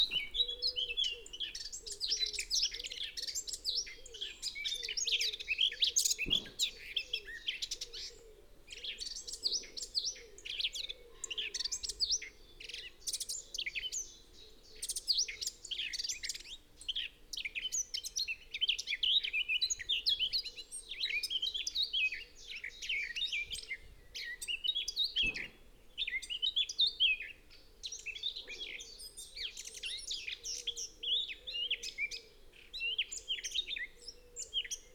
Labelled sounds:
Eurasian Blackcap (Sylvia atricapilla)
- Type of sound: song
- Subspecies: atricapilla
- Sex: male
- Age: adult
- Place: Ryedale District (near West Lutton), North Yorkshire, England, United Kingdom
- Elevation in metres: 100
- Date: 2021-05-03 06:03
- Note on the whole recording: Blackcap song ... dpa 4060 in parabolic to MixPre3 ... not edited ... background noise